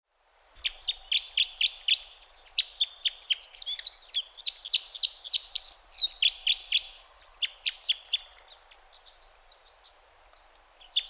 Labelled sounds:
Red Crossbill (Loxia curvirostra)
- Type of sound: song
- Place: Gmina Lipowiec Kościelny, Mława County, Masovian Voivodeship, Poland
- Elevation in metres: 150
- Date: 2017-01-21 09:00